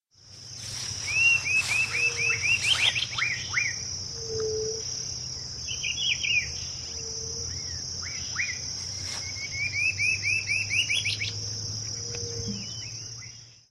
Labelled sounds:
Red-billed Scythebill (Campylorhamphus trochilirostris)
- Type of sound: song
- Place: Eldorado, Mato Grosso do Sul state, Brazil
- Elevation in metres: 340
- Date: 2008-12-17 07:33